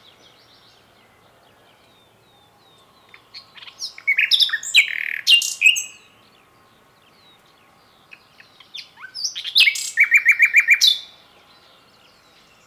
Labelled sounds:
Common Nightingale (Luscinia megarhynchos)
- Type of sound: song